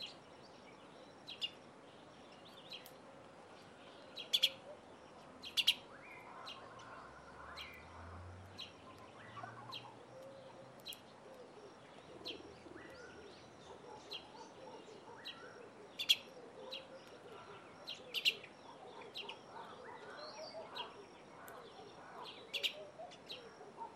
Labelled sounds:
Southern Grey-headed Sparrow (Passer diffusus)
- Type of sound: call